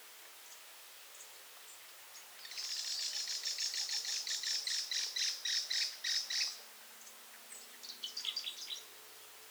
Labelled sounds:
Eurasian Wryneck (Jynx torquilla)
- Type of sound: alarm call
- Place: Sierra Norte de Sevilla (near Caseríos Las Jarillas), Sevilla, Andalucía, Spain
- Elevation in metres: 80
- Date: 2023-10-14 11:00
- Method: in the hand